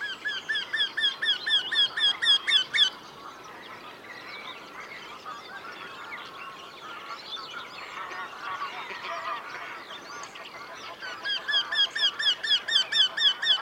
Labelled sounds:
Eurasian Wryneck (Jynx torquilla)
- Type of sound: song
- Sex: male
- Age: adult
- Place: Bro, Upplands-Bro Municipality, Stockholms län, Sweden
- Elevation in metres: 10
- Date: 2022-04-30 08:30